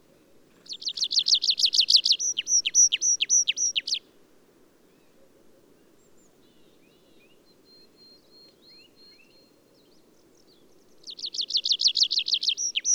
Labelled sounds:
Tree Pipit (Anthus trivialis)
- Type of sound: song